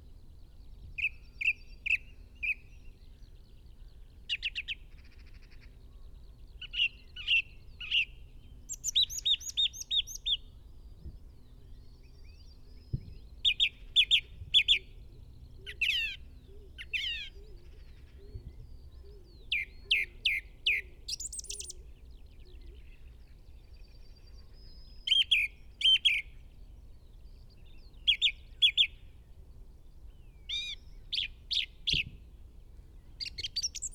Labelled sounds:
Song Thrush (Turdus philomelos)
- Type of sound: song